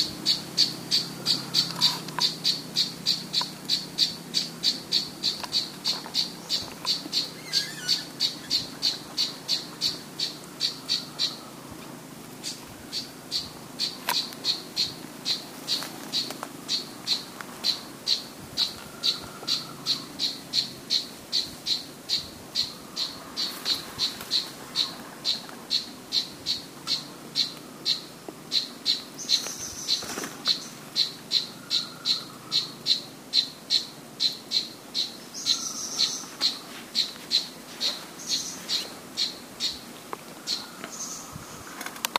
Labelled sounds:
Rufous-faced Warbler (Abroscopus albogularis)
- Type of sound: Call